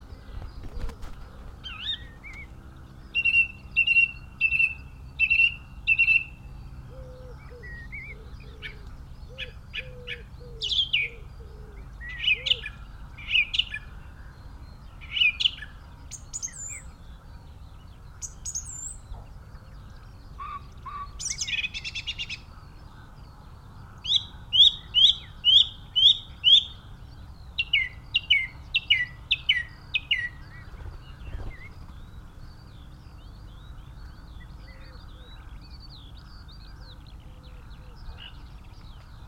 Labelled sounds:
Song Thrush (Turdus philomelos)
- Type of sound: song
- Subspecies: clarkei
- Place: Ryedale District, (near Helperthorpe), North Yorkshire, England, United Kingdom
- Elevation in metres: 80
- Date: 2020-03-30 07:35